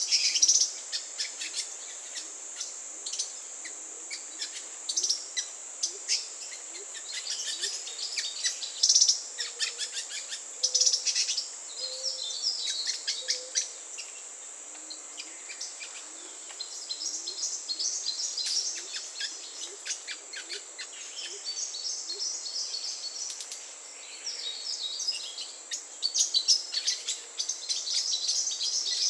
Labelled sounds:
Large-billed Scrubwren (Sericornis magnirostra)